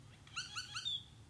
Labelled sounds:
Great-tailed Grackle (Quiscalus mexicanus)
- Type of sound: call
- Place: Coyote Hills Regional Park (near Fremont), Alameda County, California, United States
- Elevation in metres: 0
- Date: 2019-11-18 16:30
- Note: It may be something super common, but I'm complete noob in terms of American species and this one seemed to be very vocal. Late evening (getting dark) in the reeds - there might have been a water surface behind